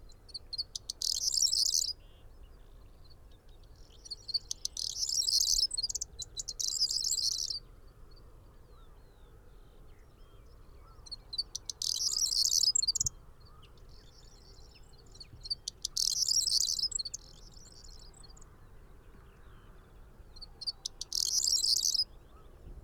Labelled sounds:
Corn Bunting (Emberiza calandra)
- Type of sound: song